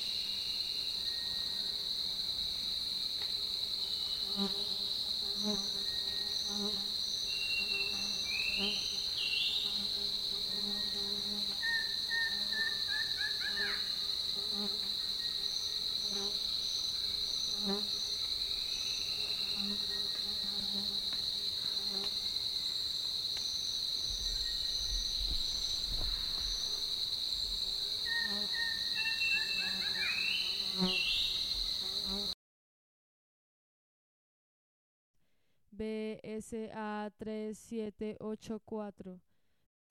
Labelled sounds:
Plain-winged Antshrike (Thamnophilus schistaceus)